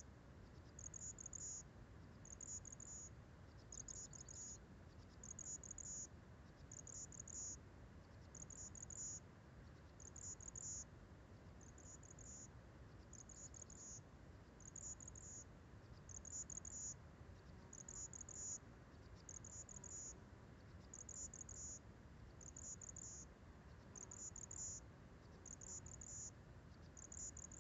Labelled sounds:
West Himalayan Bush Warbler (Locustella kashmirensis)
- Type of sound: song